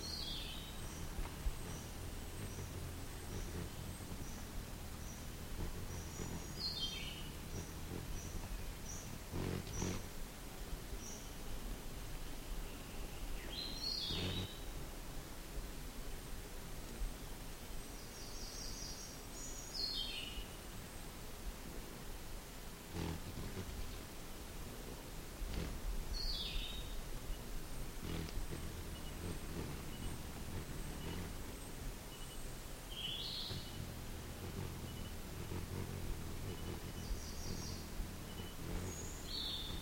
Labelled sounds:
Crowned Woodnymph (Thalurania colombica)
- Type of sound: call